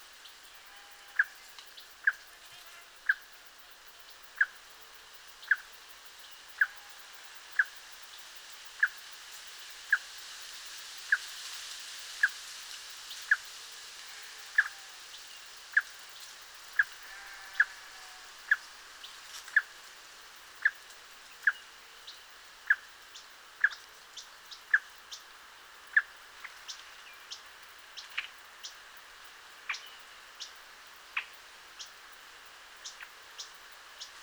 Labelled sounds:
Citreoline Trogon (Trogon citreolus)
- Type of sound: call